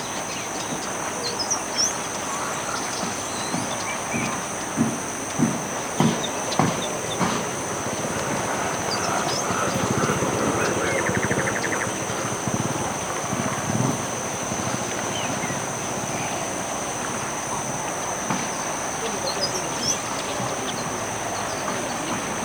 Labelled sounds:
Northern Brown-throated Weaver (Ploceus castanops)
- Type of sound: call, song
- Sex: female, male
- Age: adult
- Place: West Kolwa (near Kisumu), Kisumu Central, Kisumu County, Kenya
- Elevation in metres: 1100
- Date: 2023-06-06 16:00